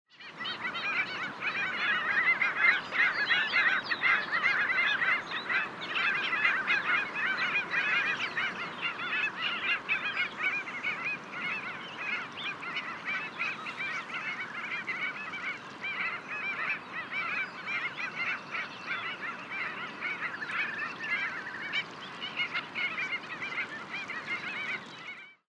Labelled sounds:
Black Skimmer (Rynchops niger)